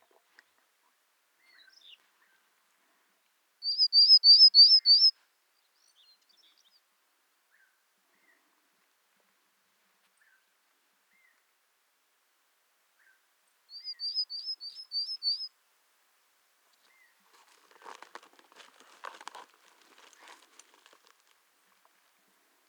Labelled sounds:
Rosy Pipit (Anthus roseatus)
- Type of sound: song